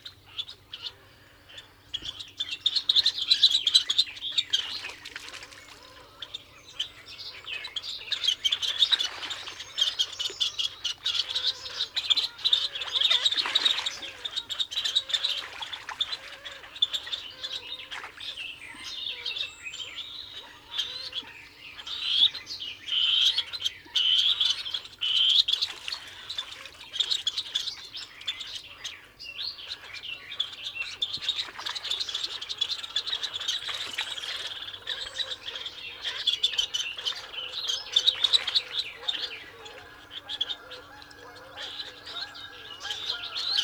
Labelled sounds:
Black-necked Grebe (Podiceps nigricollis)
- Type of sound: call